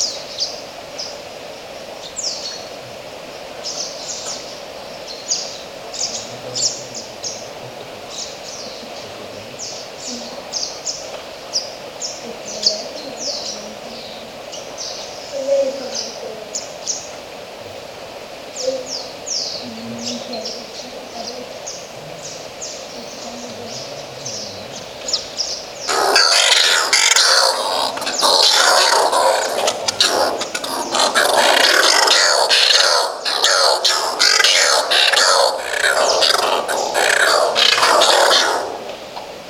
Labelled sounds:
Oilbird (Steatornis caripensis)
- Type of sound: call